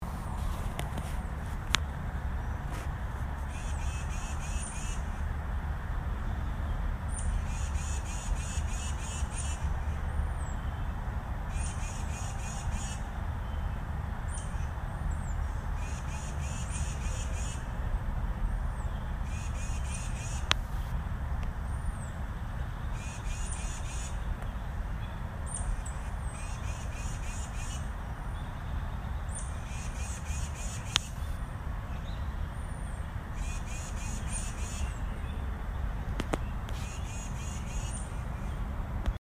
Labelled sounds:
Tufted Titmouse (Baeolophus bicolor)
- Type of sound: alarm call
- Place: Henry Johnson Park, Marcus Hook, Delaware County, Pennsylvania, United States
- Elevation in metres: 30
- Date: 2017-04-04 09:30